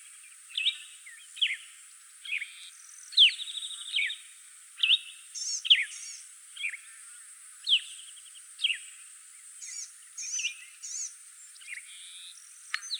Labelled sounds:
Grey Vireo (Vireo vicinior)
- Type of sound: song